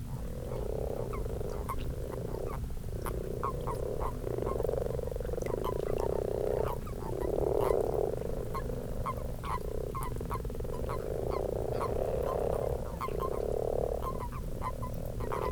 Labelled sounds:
Common Frog (Rana temporaria)
- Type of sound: advertisement call